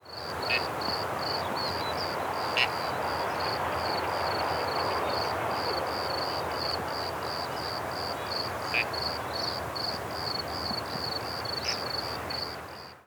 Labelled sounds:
Gadwall (Mareca strepera)
- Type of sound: call
- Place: Salinas da Ribeira do Almargem, Tavira, Faro, Portugal
- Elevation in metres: 0
- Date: 2020-05-03 20:12